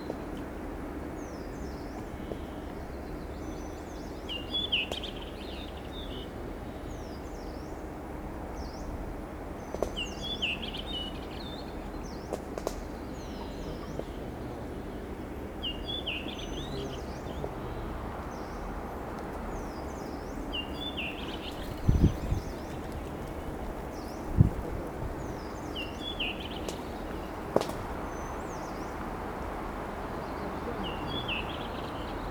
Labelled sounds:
Redwing (Turdus iliacus)
- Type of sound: song